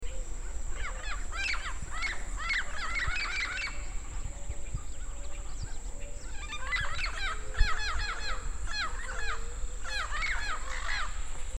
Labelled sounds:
Yellow-crowned Amazon (Amazona ochrocephala)
- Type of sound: call, calls of two perched birds
- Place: P.N. Mana Dulce, Cundinamarca?, Colombia
- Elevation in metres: 500
- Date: 2008-02-18 08:40